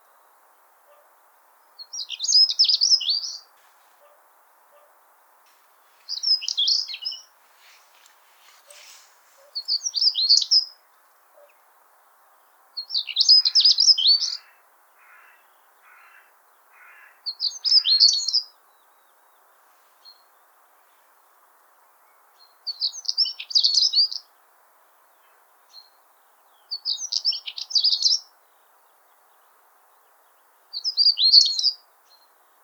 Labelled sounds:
European Stonechat (Saxicola rubicola)